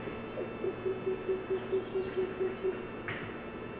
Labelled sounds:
Oriental Cuckoo (Cuculus optatus)
- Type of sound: song
- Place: Baikal Ringing Station, Tankhoy, Irkutsk, Russian Federation
- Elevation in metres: 440
- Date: 2018-06-07 12:40